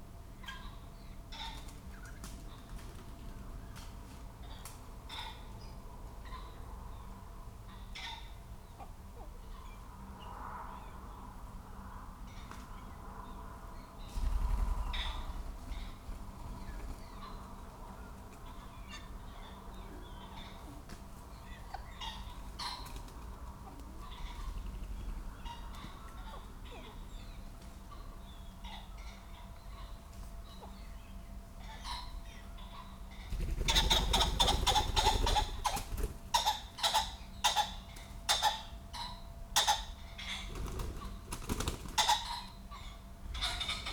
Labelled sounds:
Common Pheasant (Phasianus colchicus)